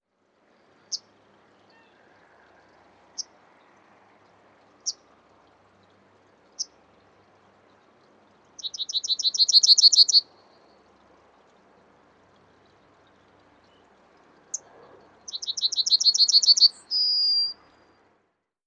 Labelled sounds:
Yellowhammer (Emberiza citrinella)
- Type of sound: call, song
- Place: Umeå stad, Västerbottens län, Sweden
- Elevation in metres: 10
- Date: 2021-04-04 08:00